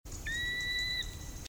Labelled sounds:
Eurasian Pygmy Owl (Glaucidium passerinum)
- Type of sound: call
- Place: Vänge-Östfora, Uppland, Sweden
- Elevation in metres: 60
- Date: 2010-08-18 9:30